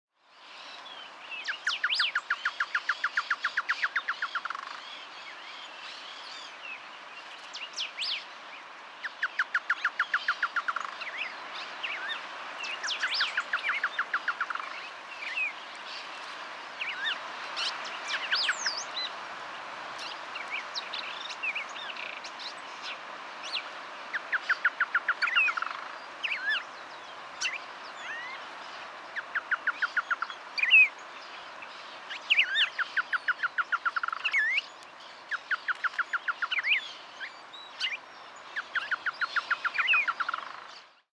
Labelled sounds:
Chotoy Spinetail (Schoeniophylax phryganophilus)
- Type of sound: song
- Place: Miramar west side, Córdoba, Argentina
- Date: 2013-10-28 08:00
- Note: Also: Red-crested Cardinal